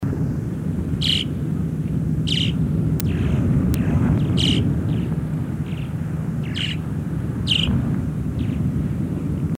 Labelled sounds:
Grey-breasted Martin (Progne chalybea)
- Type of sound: call, calls
- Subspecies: chalybea
- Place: Guayas: Pacoa Beach, Ecuador
- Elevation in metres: 0
- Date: 1999-06-24